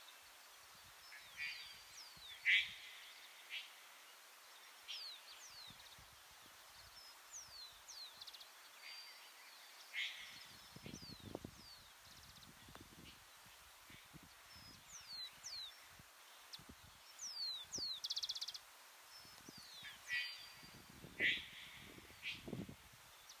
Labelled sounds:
Three-wattled Bellbird (Procnias tricarunculatus)
- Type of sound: song
- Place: Los Naranjos, Boquete, Provincia de Chiriquí, Panama
- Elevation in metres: 2900
- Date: 2017-03-27 11:30